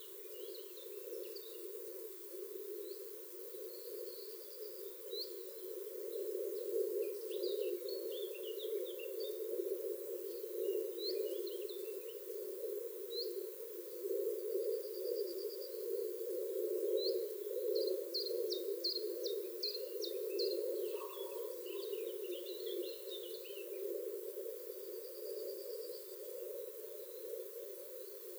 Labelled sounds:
Common Chiffchaff (Phylloscopus collybita)